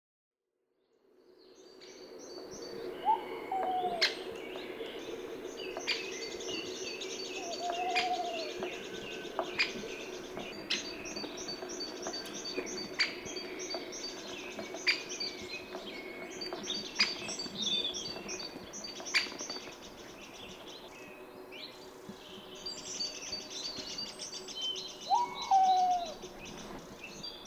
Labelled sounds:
Tawny Owl (Strix aluco)
- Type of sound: call
- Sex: female, male
- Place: Snillfjord, Sor-Trondelag, Norway
- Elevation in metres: 190
- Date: 2014-05-11 07:00
- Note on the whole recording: Tawny Owls in the county of Trøndelag are active at daytime probably because the summer-nights is nearly as light as in daytime